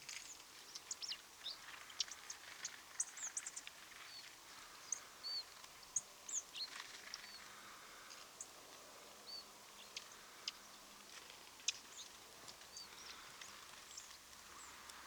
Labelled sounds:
Olive-backed Pipit (Anthus hodgsoni)
- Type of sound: flight call
- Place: Argalant, Töv, Mongolia
- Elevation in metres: 1200
- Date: 2022-09-10 08:00